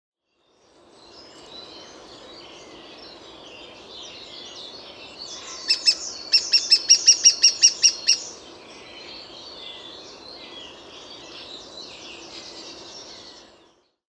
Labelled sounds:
Lesser Spotted Woodpecker (Dryobates minor)
- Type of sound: call
- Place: Mechels Broek, Mechelen, Antwerpen, Belgium
- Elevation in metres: 0
- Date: 2020-04-16 10:30